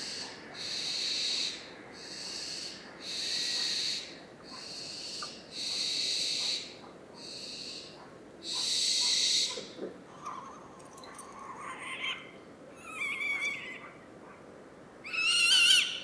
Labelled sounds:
Western Barn Owl (Tyto alba)